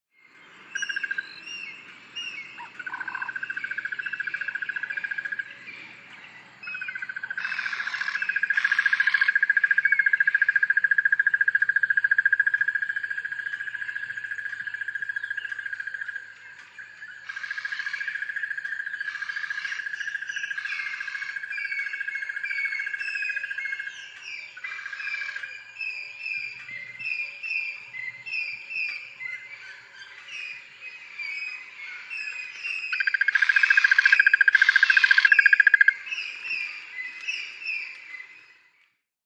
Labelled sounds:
Crested Barbet (Trachyphonus vaillantii)
- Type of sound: song
- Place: Punda Maria area, Kruger National Park, Limpopo, South Africa
- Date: 2013-02-08 06:00